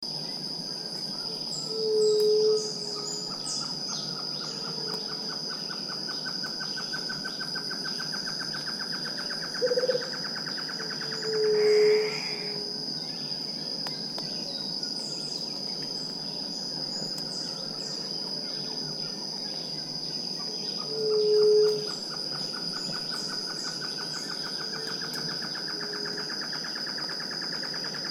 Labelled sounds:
White-tipped Dove (Leptotila verreauxi)
- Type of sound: song
- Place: Barra Bonita, São Paulo, Brazil
- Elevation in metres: 500
- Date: 2016-12-13 06:00
- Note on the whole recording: FCF01865 - Fonoteca Casa da Floresta